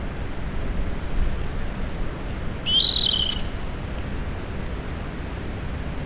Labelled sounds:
Water Rail (Rallus aquaticus)
- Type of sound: nocturnal flight call
- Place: Nationalparkzentrum Wattenmeer (near Cuxhaven), Niedersachsen, Germany
- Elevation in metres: 10
- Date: 2023-06-17 00:30